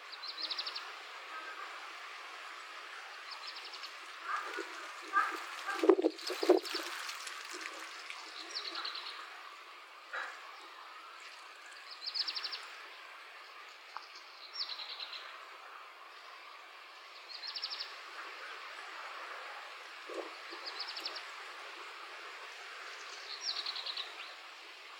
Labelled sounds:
Black Redstart (Phoenicurus ochruros)